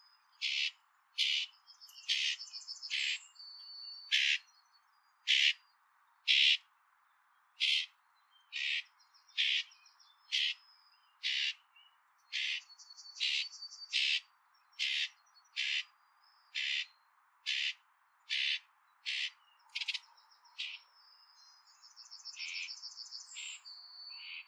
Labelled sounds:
Common Whitethroat (Curruca communis)
- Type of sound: alarm call
- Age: adult
- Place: Dahme-Spreewald (near Heidesee), Brandenburg, Germany
- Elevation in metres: 40
- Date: 2022-07-12 04:56